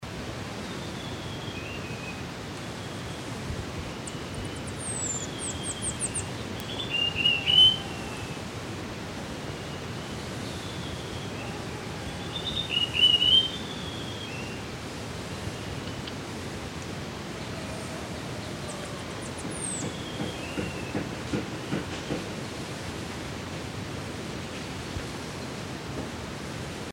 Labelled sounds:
Montane Woodcreeper (Lepidocolaptes lacrymiger)
- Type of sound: call, song
- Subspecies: aequatorialis
- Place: Carchi: Loma Laurel, Ecuador
- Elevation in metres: 2350
- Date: 1997-08-12 07:35